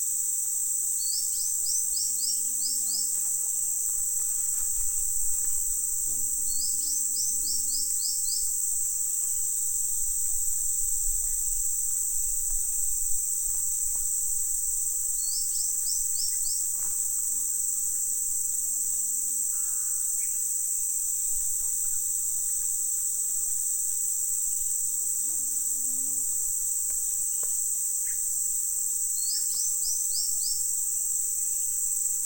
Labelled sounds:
Red-throated Sunbird (Anthreptes rhodolaemus)
- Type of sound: song